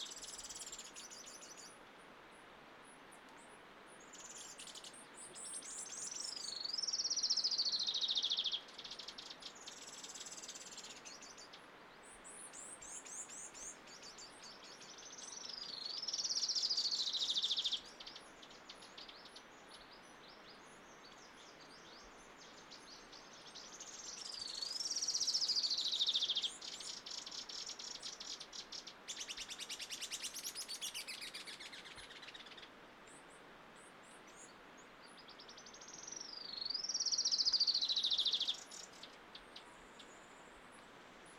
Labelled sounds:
Citrine Warbler (Myiothlypis luteoviridis)